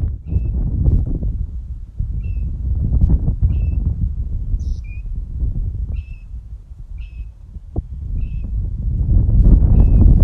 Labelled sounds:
Loggerhead Shrike (Lanius ludovicianus)
- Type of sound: call